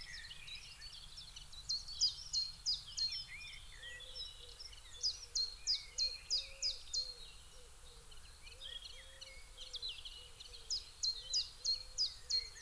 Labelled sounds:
Common Chiffchaff (Phylloscopus collybita)
- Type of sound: song